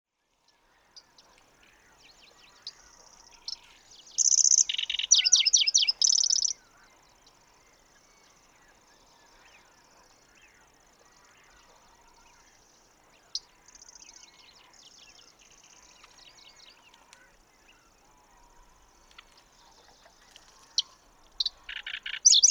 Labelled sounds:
Pallas's Grasshopper Warbler (Helopsaltes certhiola)
- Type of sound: song
- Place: Protoka Srednyaya Field Station, Buryatia, Russian Federation
- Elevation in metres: 460
- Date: 2017-06-17 14:00
- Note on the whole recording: Songs from a bird moving low in dense brush along the edge of the river channel